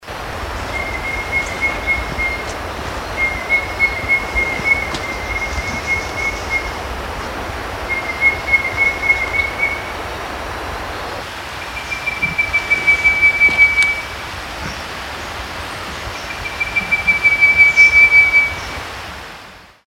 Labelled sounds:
Papuan Treecreeper (Cormobates placens)
- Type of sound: song
- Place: 1 km N 'Warili Lodge', below Tari Gap, Southern Highlands, Papua New Guinea
- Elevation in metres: 1950
- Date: 2006-12-28 11:00
- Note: Seen well. Different individual from previous recording. Ref.: N.Krabbe (A 96-106, -112)